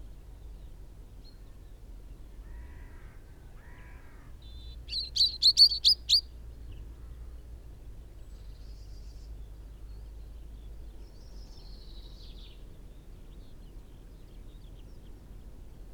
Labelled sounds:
European Robin (Erithacus rubecula)
- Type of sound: song